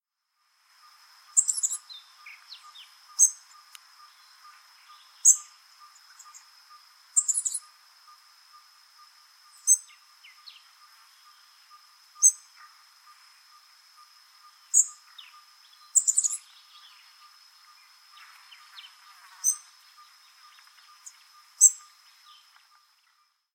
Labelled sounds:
African Dusky Flycatcher (Muscicapa adusta)
- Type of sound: song
- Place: Port Alfred, Eastern Cape, South Africa
- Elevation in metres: 0
- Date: 2016-11-08 11:17